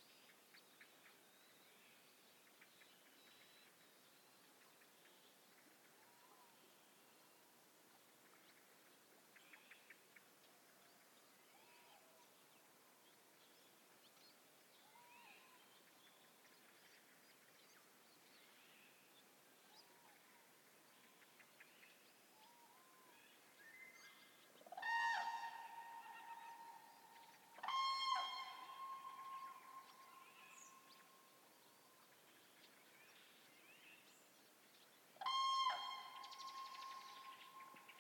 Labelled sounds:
Common Crane (Grus grus)
- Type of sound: duet